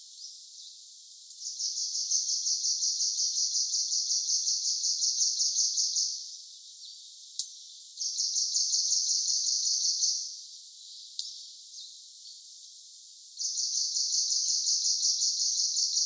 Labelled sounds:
Chapin's Apalis (Apalis chapini)
- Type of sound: song